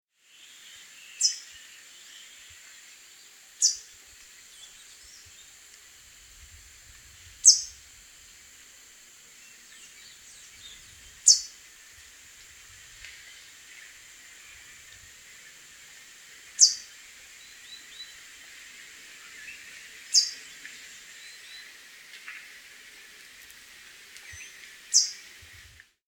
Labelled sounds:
Chestnut-capped Warbler (Basileuterus delattrii)
- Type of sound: call
- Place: Bellavista reserve, Victoria, Caldas, Colombia
- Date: 2009-12-27 16:30